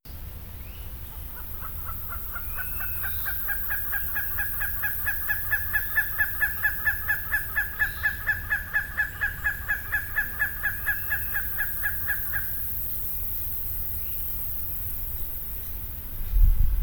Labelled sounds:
Grey-headed Kite (Leptodon cayanensis)
- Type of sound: call, song
- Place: Pipeline Road, Soberania National Park, Panama
- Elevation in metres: 60
- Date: 2017-03-27 09:08
- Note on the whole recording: Two Grey-headed Kites sang from the treetops, one directly overhead and the other at least 75 m away. The closer one voiced a "Kaaoow!" at 1:49